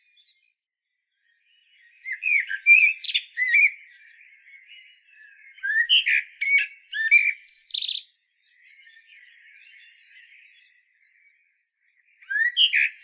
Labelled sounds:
Common Blackbird (Turdus merula)
- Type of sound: song